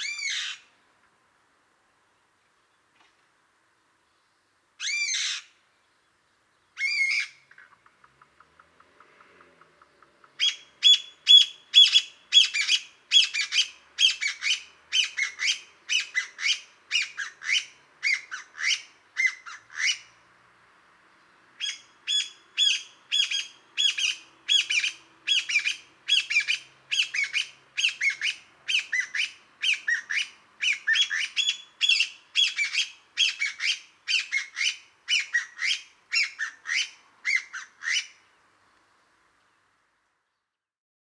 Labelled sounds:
Chinese Bamboo Partridge (Bambusicola thoracicus)
- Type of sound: song